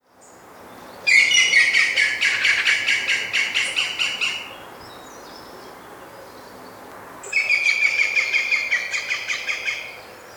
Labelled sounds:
European Green Woodpecker (Picus viridis)
- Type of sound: call
- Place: Camping Rotman Farm (near Kotten), Winterswijk, Gelderland, Netherlands
- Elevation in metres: 40
- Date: 2019-09-19 08:09